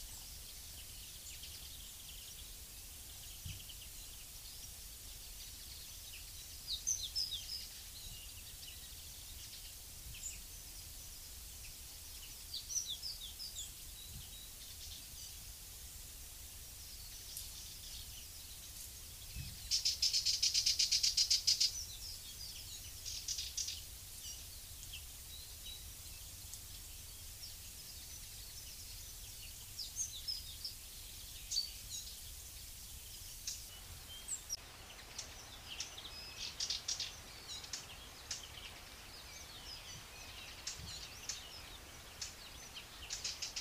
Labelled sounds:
Great Tit (Parus major)
- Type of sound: call